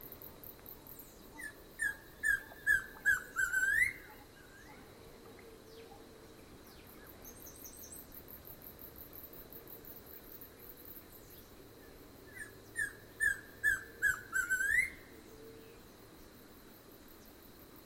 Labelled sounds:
Watkins's Antpitta (Grallaria watkinsi)
- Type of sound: song
- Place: San Antonio road, Catacocha, Loja, Ecuador
- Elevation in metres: 1470
- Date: 2011-05-30 9:19
- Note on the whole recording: After playback. Distance to mic. 5m, both members of (presumed) pair seen; singing bird on ground, non-singing bird 2m off ground in tree